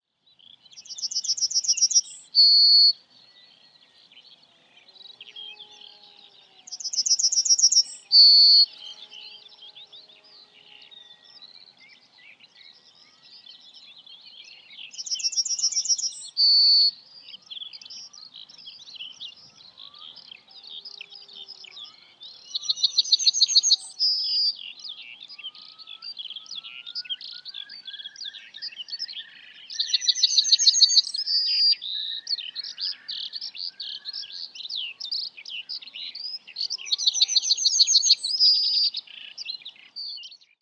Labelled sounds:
Yellowhammer (Emberiza citrinella)
- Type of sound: song
- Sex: male
- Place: Djäkneböle, Umeå, Västerbottens län, Sweden
- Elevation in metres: 40
- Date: 2023-05-21 08:30